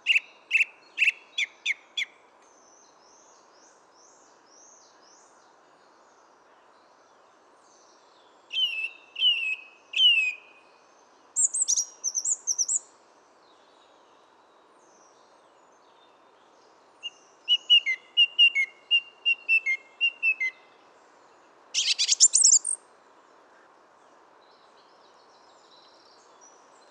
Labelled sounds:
Song Thrush (Turdus philomelos)
- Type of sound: song